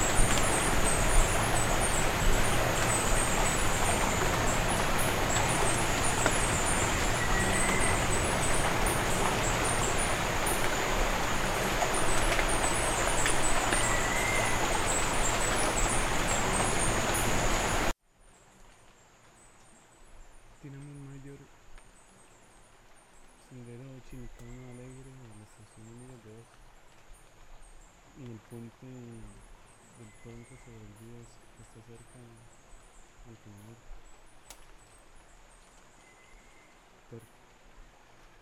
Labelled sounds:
Little Tinamou (Crypturellus soui)
- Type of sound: song